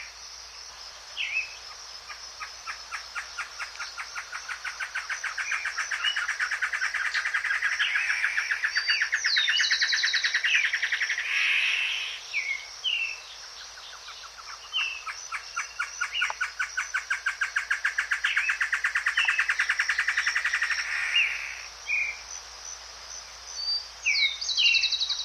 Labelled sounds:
Great Antshrike (Taraba major)
- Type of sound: song